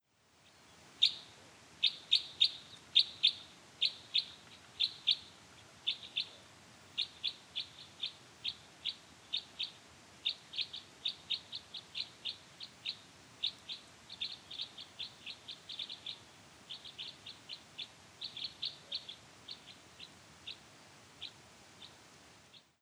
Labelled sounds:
Red Crossbill (Loxia curvirostra)
- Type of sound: flight call
- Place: Degersjön, Umeå Municipality, Västerbottens län, Sweden
- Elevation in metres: 50
- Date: 2022-03-31 08:00